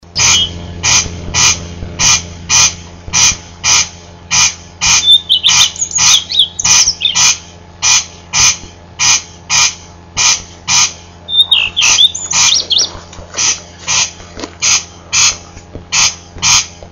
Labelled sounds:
Corn Crake (Crex crex)
- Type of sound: song
- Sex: male
- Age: adult
- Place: Storo, Trentino, Lombardia, Italy
- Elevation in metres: 1300
- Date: 2005-06-15 09:30